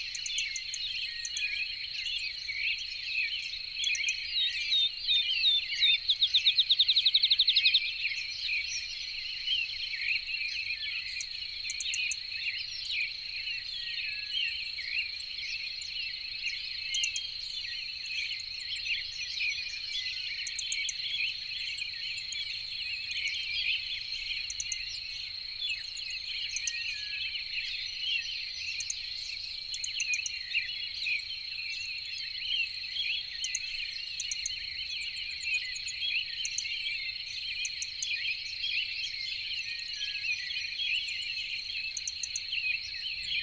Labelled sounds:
Field Sparrow (Spizella pusilla)
- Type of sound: song